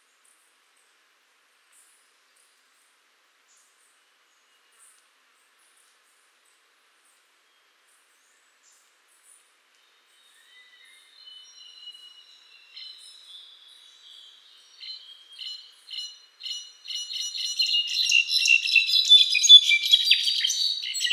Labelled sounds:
Brown-backed Solitaire (Myadestes occidentalis)
- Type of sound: song